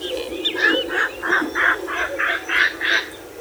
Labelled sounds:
Little Blue Heron (Egretta caerulea)
- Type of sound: flight call
- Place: Ilha do Pontal, Piratininga, Niterói, Brazil
- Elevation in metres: 0
- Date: 2022-08-09 08:30